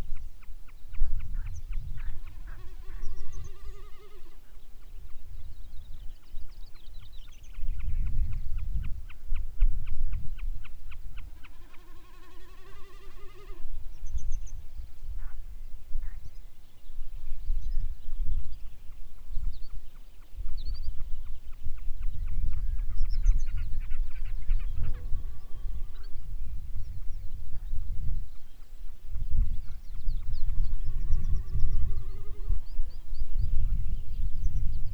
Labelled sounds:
Common Snipe (Gallinago gallinago)